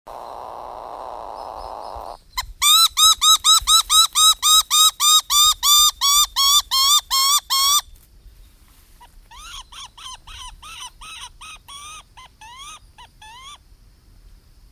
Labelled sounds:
Black-winged Petrel (Pterodroma nigripennis)
- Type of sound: call
- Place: Phillip Island, Norfolk Island National Park, Australia
- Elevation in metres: 140
- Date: 2019-04-02 23:05
- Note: Guttural calls made from within nest burrow by a prospecting bird, and chattering cries from birds outside of the burrow are possibly an agonistic response